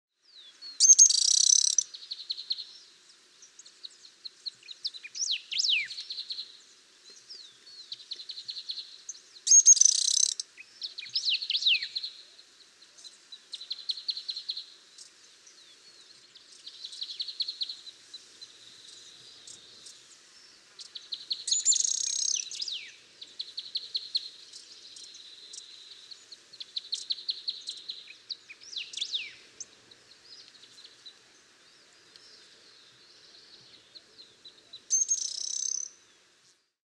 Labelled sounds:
Tufted Tit-Spinetail (Leptasthenura platensis)
- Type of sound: song
- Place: North of Cafayate, Salta, Argentina
- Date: 2013-10-14 10:00
- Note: Also: Chaco Earthcreeper